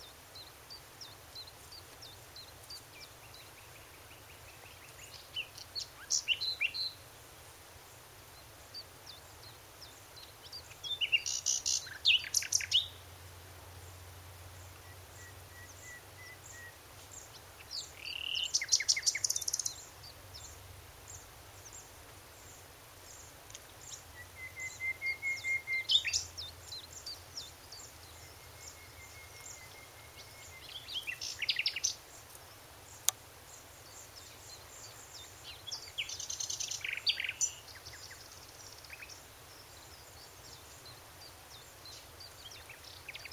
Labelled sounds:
Common Nightingale (Luscinia megarhynchos)
- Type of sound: song